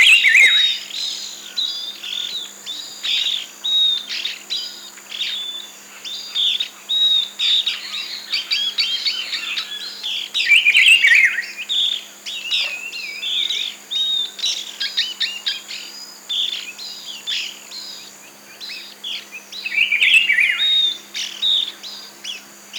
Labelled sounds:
Rufous-browed Peppershrike (Cyclarhis gujanensis)
- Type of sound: song